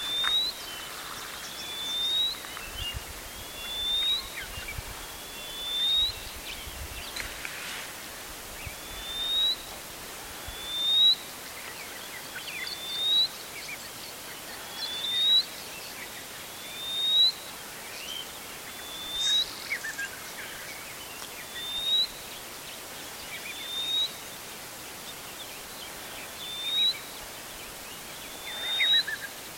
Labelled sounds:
Cinnamon-breasted Warbler (Euryptila subcinnamomea)
- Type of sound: call
- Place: Aberdeen Plain, Western District, Eastern Cape, South Africa
- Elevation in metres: 900
- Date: 2018-10-04 06:00